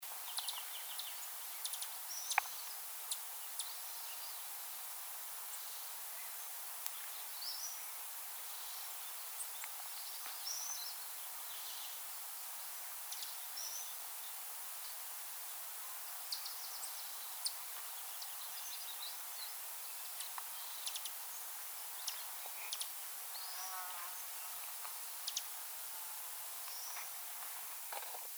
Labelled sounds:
White-eared Hummingbird (Basilinna leucotis)
- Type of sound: call
- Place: La Cumbre, Cerro San Felipe, Oaxaca, Mexico
- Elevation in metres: 2800
- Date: 2000-03-17 09:15
- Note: Feeding calls from a female in understory of semi-humid pine-oak forest